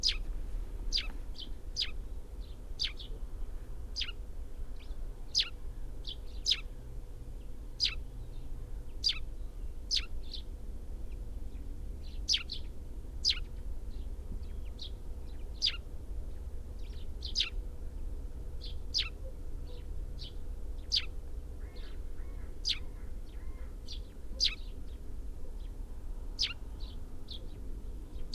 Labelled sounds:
Eurasian Tree Sparrow (Passer montanus)
- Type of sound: call
- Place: Ryedale District (near Helperthorpe), North Yorkshire, England, United Kingdom
- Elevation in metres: 80
- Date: 2014-01-24 08:52